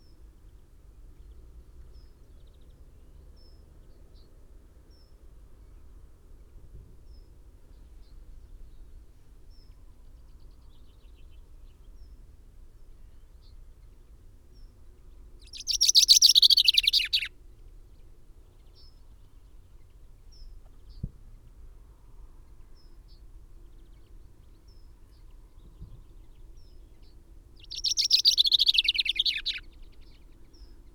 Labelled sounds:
Common Chaffinch (Fringilla coelebs)
- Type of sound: song